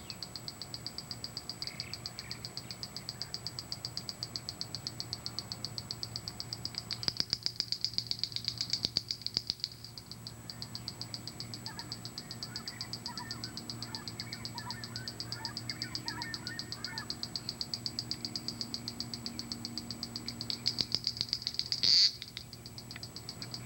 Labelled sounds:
Wren-like Rushbird (Phleocryptes melanops)
- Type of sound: song